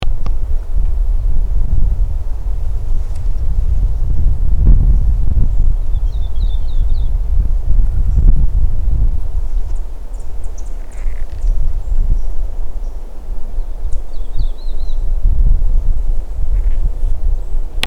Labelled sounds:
Bahama Warbler (Setophaga flavescens)
- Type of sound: song
- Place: The Y, Bahamas
- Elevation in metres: 10
- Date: 2014-12-07 09:30
- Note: unfortunately, I had left my cord to link my microphone and recorder. Thus, I was recording with the built-in Olympus speakers. I only put these on as they are the first for xeno-canto